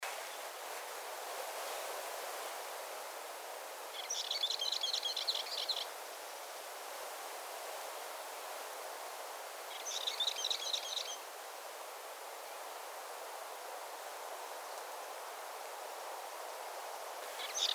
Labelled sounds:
Balearic Warbler (Curruca balearica)
- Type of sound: song
- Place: Pla de Mallorca (near Santa Margalida), Illes Balears, Illes Balears, Spain
- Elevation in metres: 30
- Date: 2016-04-21 16:30
- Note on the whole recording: Singing from lower branch of pine tree